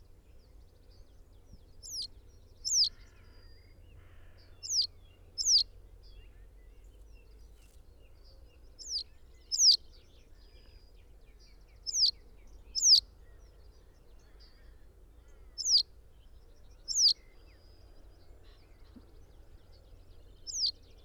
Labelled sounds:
Common Reed Bunting (Emberiza schoeniclus)
- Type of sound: call